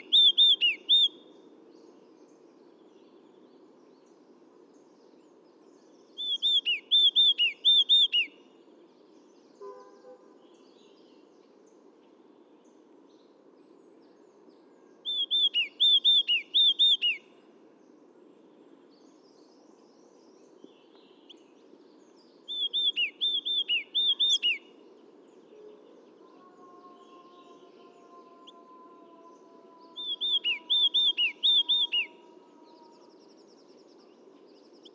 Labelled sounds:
Yellow-cheeked Tit (Machlolophus spilonotus)
- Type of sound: song